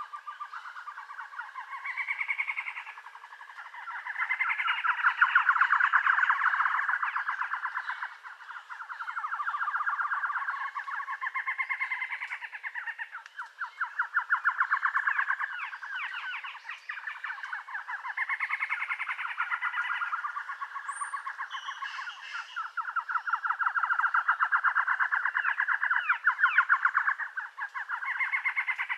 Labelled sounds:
Citreoline Trogon (Trogon citreolus)